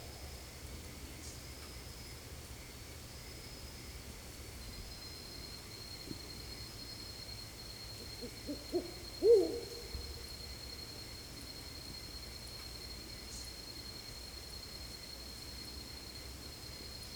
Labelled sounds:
Black-banded Owl (Strix huhula)